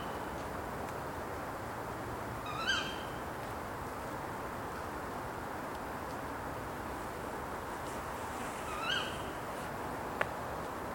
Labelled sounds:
Tawny Owl (Strix aluco)
- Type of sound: call